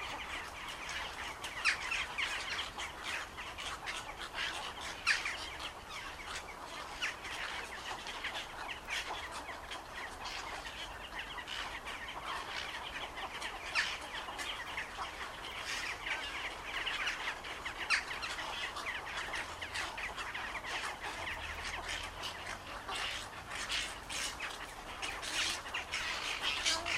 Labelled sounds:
Western Cattle Egret (Bubulcus ibis)
- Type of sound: call